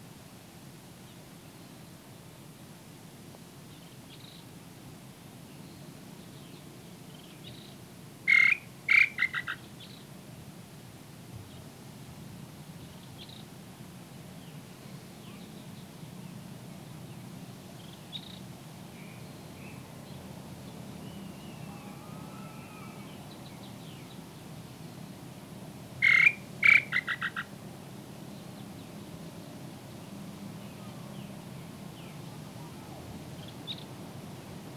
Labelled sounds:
Tataupa Tinamou (Crypturellus tataupa)
- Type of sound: song